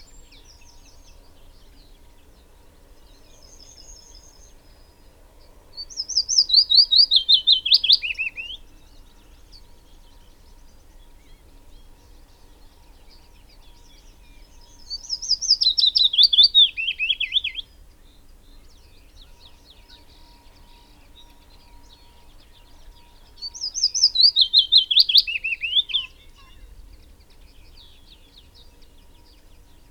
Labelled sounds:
Willow Warbler (Phylloscopus trochilus)
- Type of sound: song